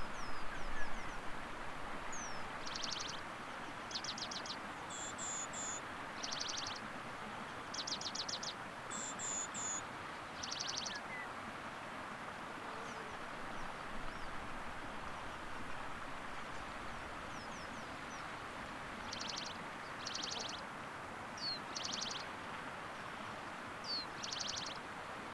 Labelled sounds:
White-crowned Penduline Tit (Remiz coronatus)
- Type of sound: song
- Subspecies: coronatus
- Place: near Dzhabagly village, southern Kazakhstan province, Kazakhstan
- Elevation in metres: 1200
- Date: 2008-05-20